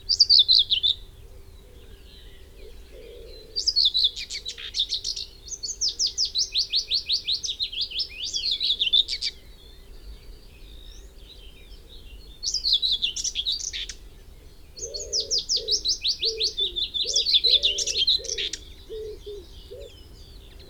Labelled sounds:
Common Whitethroat (Curruca communis)
- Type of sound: song